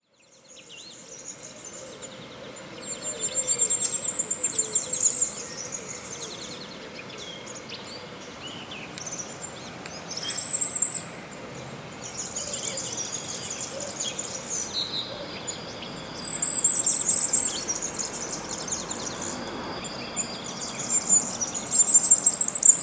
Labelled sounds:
Common Firecrest (Regulus ignicapilla)
- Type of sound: song
- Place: Avesa, Verona, Veneto, Italy
- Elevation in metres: 100
- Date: 2019-03-24 06:00